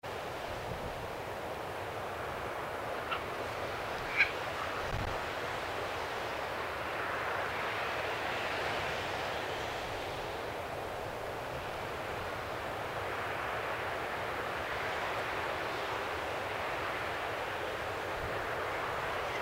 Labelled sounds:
Red-tailed Tropicbird (Phaethon rubricauda)
- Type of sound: call, flight call
- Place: Nosy Ve, Madagascar
- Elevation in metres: 0
- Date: 2013-11-10 10:00